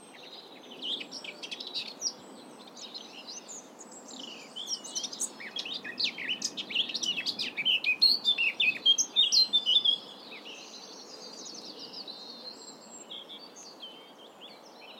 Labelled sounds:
Eurasian Blackcap (Sylvia atricapilla)
- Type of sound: song
- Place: Basildon District (near Billericay), Essex, England, United Kingdom
- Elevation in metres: 70
- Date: 2016-04-16 07:00
- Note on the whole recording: Recorded in an area of scrub with small trees